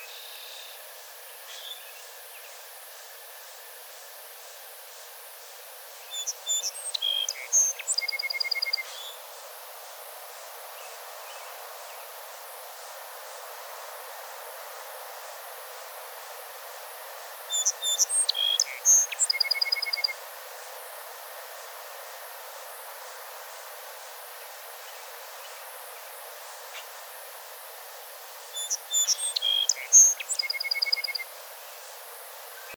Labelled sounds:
Song Sparrow (Melospiza melodia)
- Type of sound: song